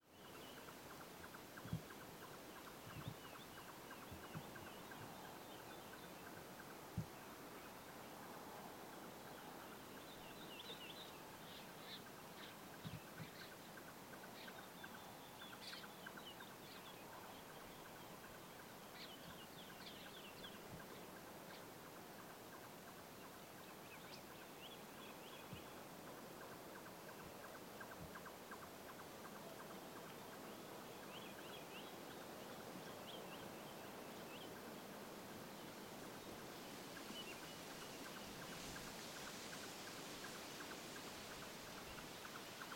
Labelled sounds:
Red-necked Nightjar (Caprimulgus ruficollis)
- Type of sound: song
- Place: Longomel (near Ponte de Sor), Ponte de Sor, Portalegre, Portugal
- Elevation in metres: 150
- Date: 2021-05-22 05:30